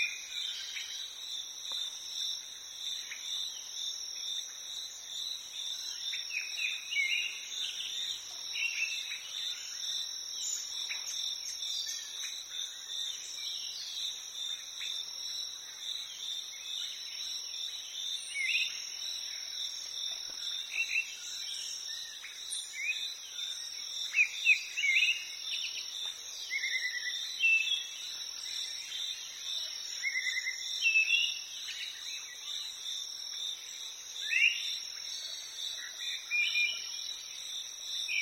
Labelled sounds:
White-throated Thrush (Turdus assimilis)
- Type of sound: song